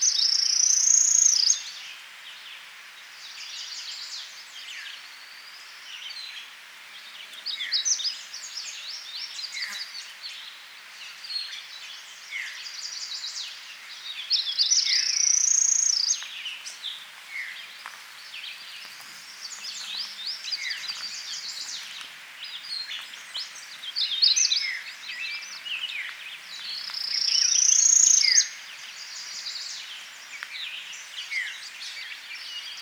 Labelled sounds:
Northern Parula (Setophaga americana)
- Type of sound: song